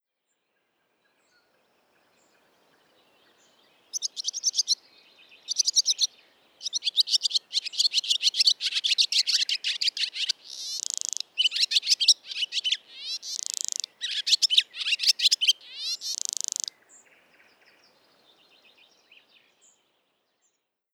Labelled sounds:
Barn Swallow (Hirundo rustica)
- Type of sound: song
- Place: Palupõhja, Puhja Parish, Tartu maakond, Estonia
- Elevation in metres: 40
- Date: 2021-05-30 06:30